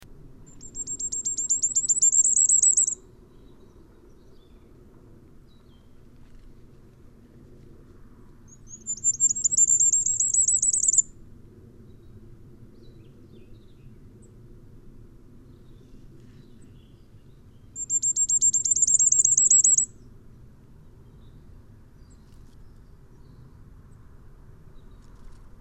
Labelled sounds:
Common Firecrest (Regulus ignicapilla)
- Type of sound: song
- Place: Monestir de Montserrat, PN, Baix Llobregat, Catalunya, Spain
- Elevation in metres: 700
- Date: 2017-04-10 08:00